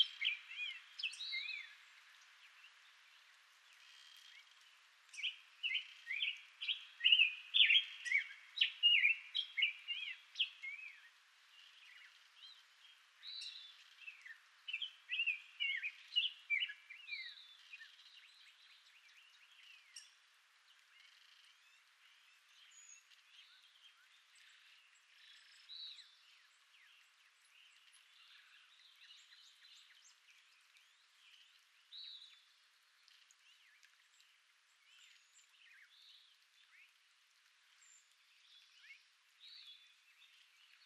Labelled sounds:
Black-headed Grosbeak (Pheucticus melanocephalus)
- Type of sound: song